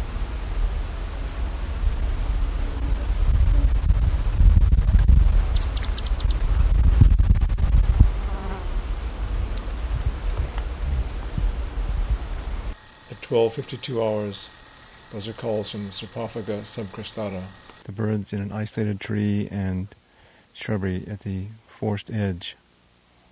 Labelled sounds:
White-bellied Tyrannulet (Serpophaga munda)
- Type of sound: call